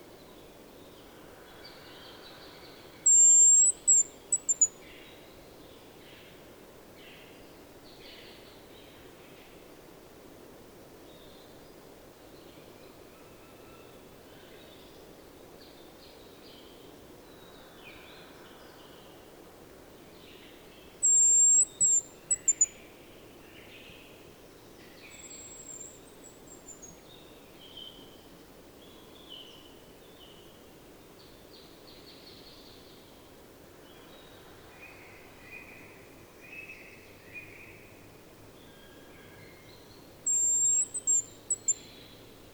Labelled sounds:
Hazel Grouse (Tetrastes bonasia)
- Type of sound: song